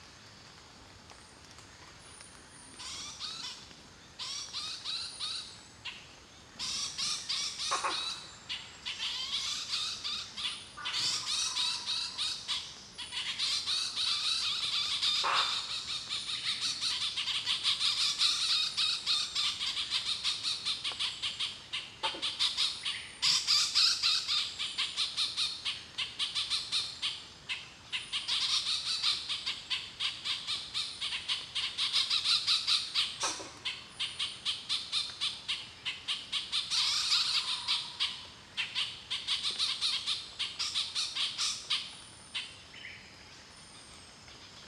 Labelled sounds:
Puff-throated Bulbul (Alophoixus pallidus)
- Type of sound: call
- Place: Thma Doun Pov (near Khum Thma Doun Pov), Thma Bang, Koh Kong Province, Cambodia
- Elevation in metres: 110
- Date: 2019-04-09 07:40
- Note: Unattended ~12 hours recording. Ambisonics microphone decoded to binaural